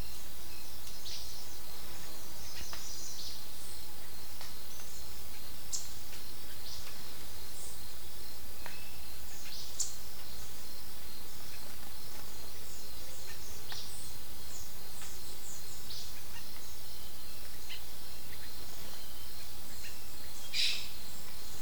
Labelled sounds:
Blue-naped Chlorophonia (Chlorophonia cyanea)